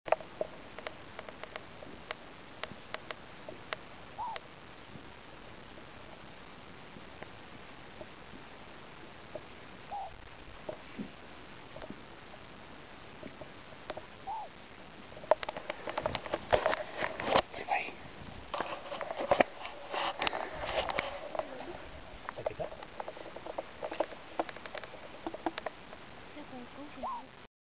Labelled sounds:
Green-bearded Helmetcrest (Oxypogon guerinii)
- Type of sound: call
- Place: Paramo de Sumapaz, Colombia
- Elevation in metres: 3200
- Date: 2009-07-08 07:00
- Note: Inmmature, Audio recording with camera the pictures